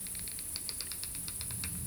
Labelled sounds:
Leisler's Noctule (Nyctalus leisleri)
- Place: Posterholt, Roerdalen, Limburg, Netherlands
- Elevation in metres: 40
- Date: 2023-07-04 22:28
- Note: Animal emerging from a colony and recorded en route in a forest lane